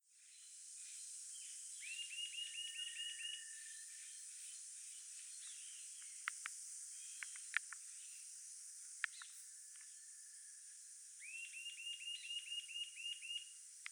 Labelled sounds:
Rufous-tailed Jacamar (Galbula ruficauda)
- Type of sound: call
- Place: Reserva Río Claro, Colombia
- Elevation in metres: 320
- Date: 2018-09-08 15:09
- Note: Bird not seen, only recorded. Reminiscent of Yellow-browed Shrike-Vireo (Vireolanius eximius) but with no certitude